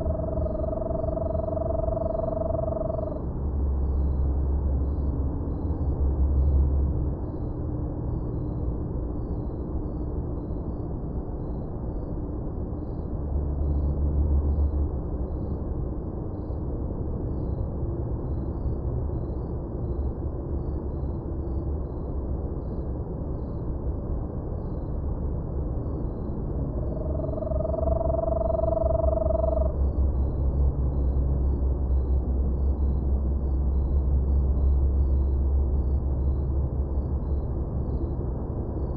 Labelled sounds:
Eastern Screech Owl (Megascops asio)
- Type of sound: song